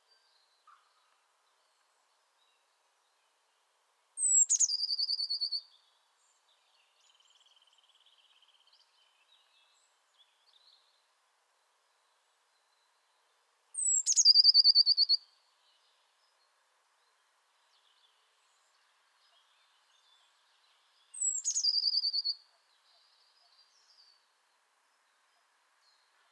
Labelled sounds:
Eurasian Blue Tit (Cyanistes caeruleus)
- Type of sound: song